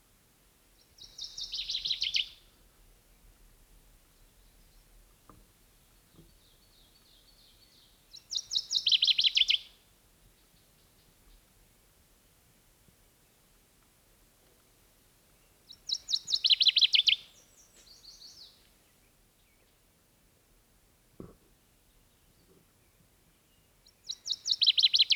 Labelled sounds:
Northern Waterthrush (Parkesia noveboracensis)
- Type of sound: song